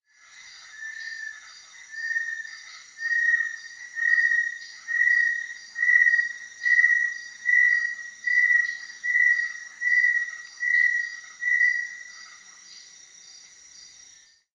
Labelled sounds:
Little Tinamou (Crypturellus soui)
- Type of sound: song
- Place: Morro de Calzada, San Martín, Peru
- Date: 2008-01-03 18:45
- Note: ID certainty 100%. (Archiv. tape 525 side A track 164 seq. A)